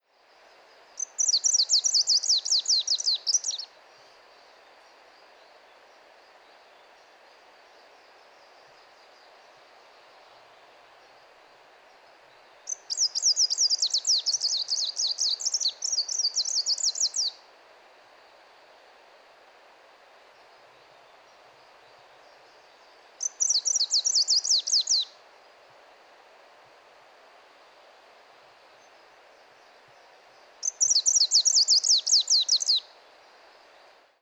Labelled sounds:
Greenish Warbler (Phylloscopus trochiloides)
- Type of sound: song
- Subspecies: viridanus
- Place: Kvarkush Mountain, Russian Federation
- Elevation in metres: 900
- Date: 2018-07-04 06:00